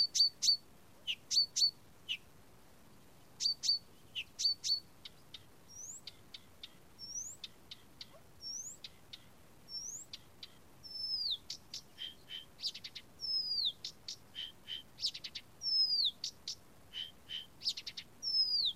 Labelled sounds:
Blyth's Reed Warbler (Acrocephalus dumetorum)
- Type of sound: song